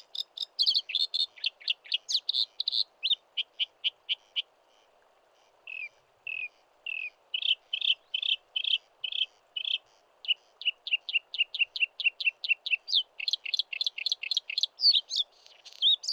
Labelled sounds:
Bluethroat (Luscinia svecica)
- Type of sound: song